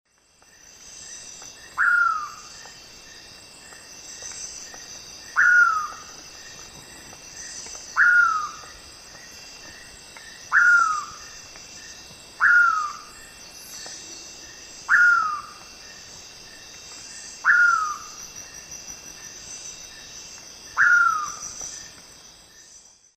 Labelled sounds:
Ocellated Poorwill (Nyctiphrynus ocellatus)
- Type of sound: song
- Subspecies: ocellatus
- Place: Sucumbíos: 'Sacha Lodge', n bank Río Napo, Ecuador
- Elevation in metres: 220
- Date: 1998-07-14